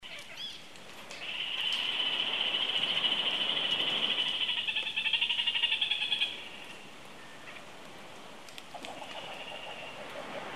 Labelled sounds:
Red-crowned Parakeet (Cyanoramphus novaezelandiae)
- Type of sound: call, flight call
- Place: Ulva Island, New Zealand
- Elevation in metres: 50
- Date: 2018-07-03 13:00
- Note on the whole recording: Recorder set and left for soundscape. Background sounds include dripping water from prior rains